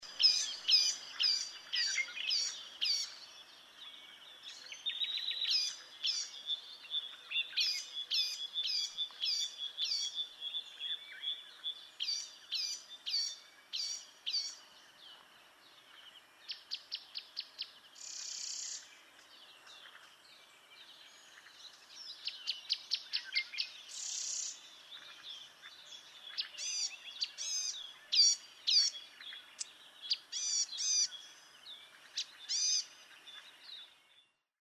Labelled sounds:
Lazy Cisticola (Cisticola aberrans)
- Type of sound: song
- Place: Oribi gorge, Kwazulu-Natal, South Africa
- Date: 2014-10-31 08:00